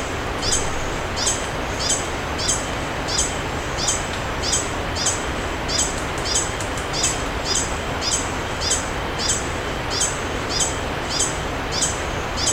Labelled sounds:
Green Hermit (Phaethornis guy)